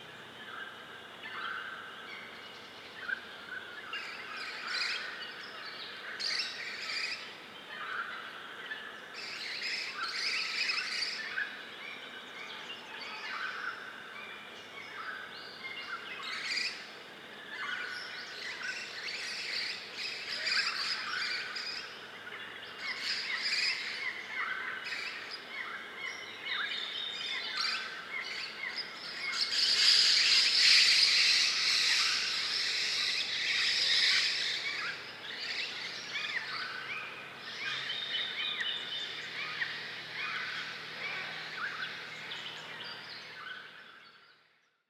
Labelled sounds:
Musk Lorikeet (Glossopsitta concinna)
- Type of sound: flight call